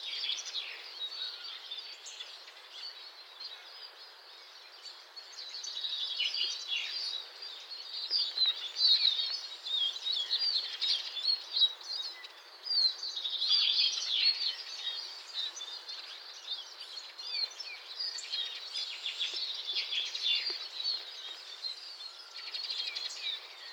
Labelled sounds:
Eurasian Siskin (Spinus spinus)